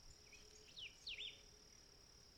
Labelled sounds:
Golden-billed Saltator (Saltator aurantiirostris)
- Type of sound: song
- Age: adult
- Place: Ubajay, Departamento Colón, Entre Ríos, Argentina
- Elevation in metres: 20
- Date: 2021-01-31 08:00